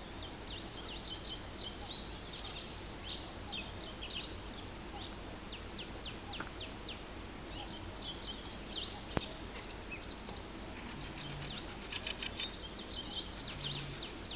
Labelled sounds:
Olive-backed Pipit (Anthus hodgsoni)
- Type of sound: song